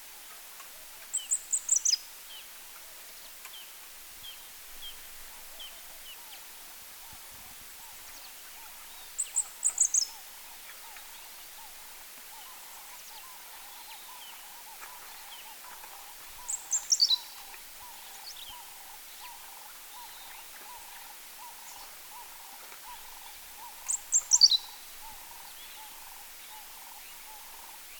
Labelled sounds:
Pink-breasted Lark (Calendulauda poecilosterna)
- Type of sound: song